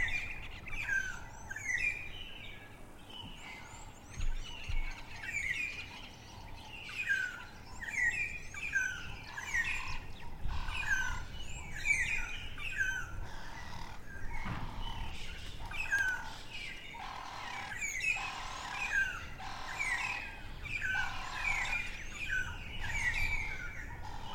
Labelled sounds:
Magpie Shrike (Urolestes melanoleucus)
- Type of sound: song